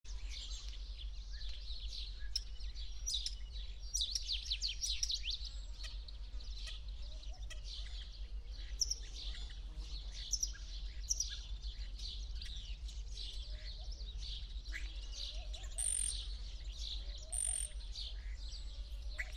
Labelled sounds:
Spotless Starling (Sturnus unicolor)
- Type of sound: call, song
- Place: Oued Massa, Morocco
- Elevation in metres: 20
- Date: 2017-03-15 09:30
- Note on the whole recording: Various calls from a bird (same as in XC360534 and XC360537) perched in a bush between houses in a village, periodically flapping its wings in display